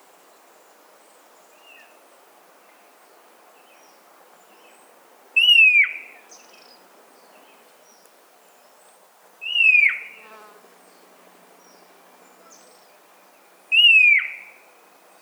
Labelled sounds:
Ocellated Tapaculo (Acropternis orthonyx)
- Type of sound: call